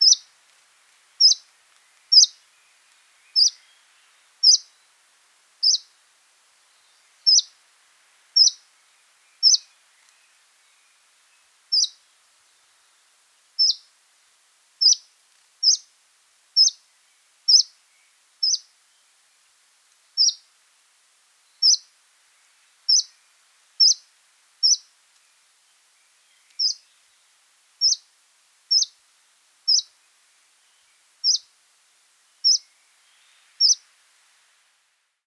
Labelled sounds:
Canary Islands Chiffchaff (Phylloscopus canariensis)
- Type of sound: call